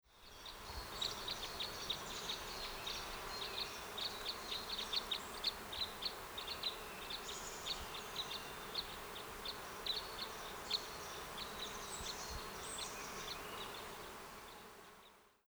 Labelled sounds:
Red Crossbill (Loxia curvirostra)
- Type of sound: flight call
- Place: Naturpark Stromberg-Heuchelberg, Baden-Württemberg, Germany
- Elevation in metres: 400
- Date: 2015-06-30
- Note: Mixed forest, early evening